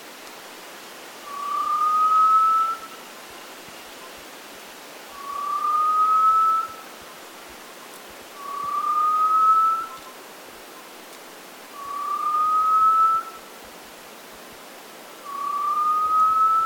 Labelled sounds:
Chestnut-breasted Partridge (Arborophila mandellii)
- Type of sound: song
- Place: Bompu Camp, Eaglenest, Arunachal Pradesh, India
- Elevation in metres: 1900
- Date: 2017-03-04 05:30